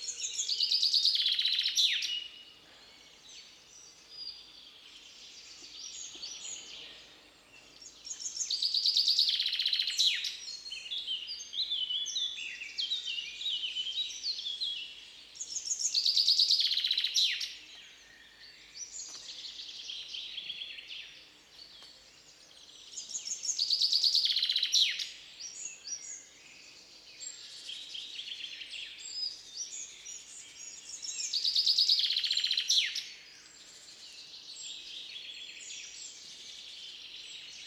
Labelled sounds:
Common Chaffinch (Fringilla coelebs)
- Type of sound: song